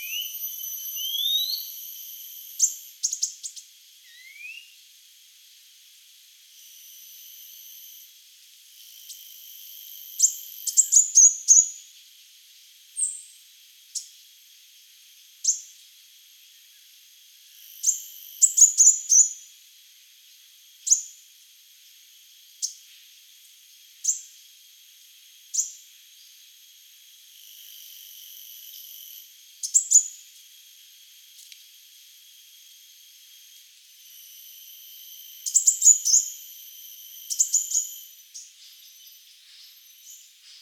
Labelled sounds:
Crimson Sunbird (Aethopyga siparaja)
- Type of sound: call